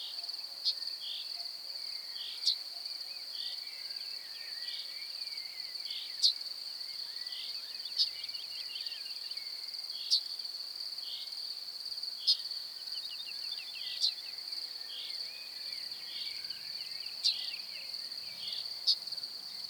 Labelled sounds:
Yellowhammer (Emberiza citrinella)
- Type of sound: call